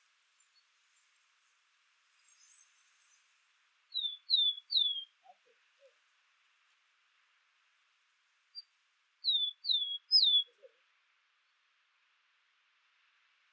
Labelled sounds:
Willow Tit (Poecile montanus)
- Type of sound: song
- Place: Örskär, Uppland, Sweden
- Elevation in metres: 0
- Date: 2021-10-01 08:30
- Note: noice canceling used, high pass filter used. A lot of wind noice